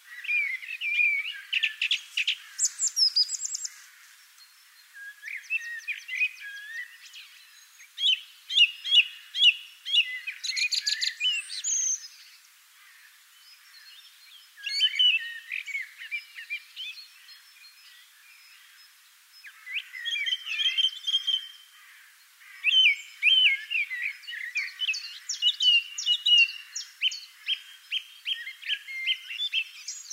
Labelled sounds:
Song Thrush (Turdus philomelos)
- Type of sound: song